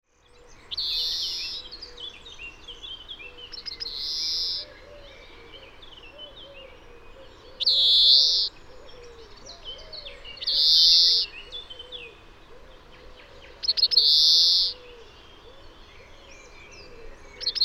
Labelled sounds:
European Greenfinch (Chloris chloris)
- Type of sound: song
- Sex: male
- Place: Til-Châtel, Côte-d'Or, Burgundy, France
- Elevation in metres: 260
- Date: 2022-04-29 11:00